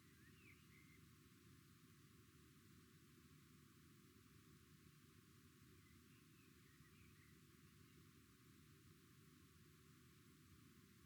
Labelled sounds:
Common Blackbird (Turdus merula)
- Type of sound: dawn song